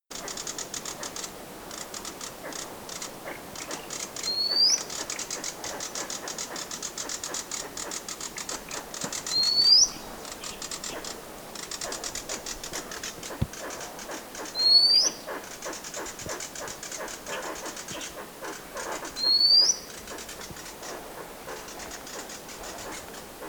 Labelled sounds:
Rubeho Akalat (Sheppardia aurantiithorax)
- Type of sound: call
- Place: Dibililo camp, Mafwemiro forest, Mpwapwa, Dodoma Region, Tanzania
- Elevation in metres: 1972
- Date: 2019-06-10 15:51